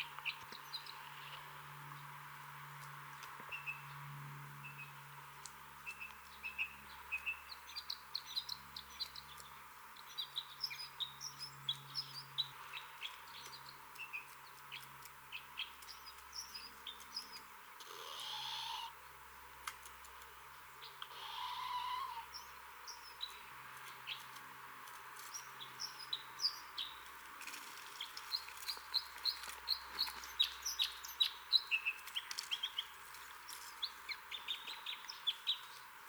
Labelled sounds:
Red Crossbill (Loxia curvirostra)